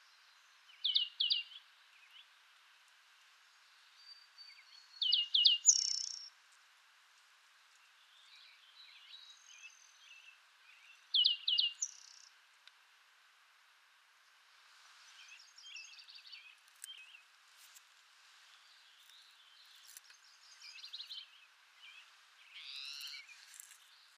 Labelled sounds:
Spotted Towhee (Pipilo maculatus)